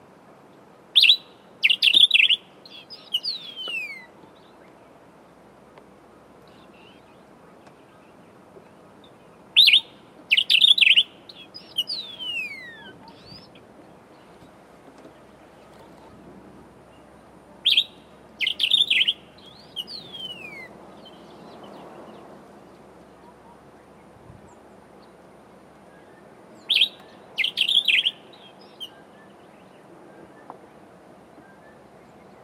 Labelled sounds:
Sombre Greenbul (Andropadus importunus)
- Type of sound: call, song
- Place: Port Alfred, Western District, Eastern Cape, South Africa
- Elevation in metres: 40
- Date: 2017-09-25 11:30
- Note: Bird calling and singing from a large bush in the morning in early spring. This particular bird has a long nasal wheeze after the main song phrases. The end of the wheeze is barely audible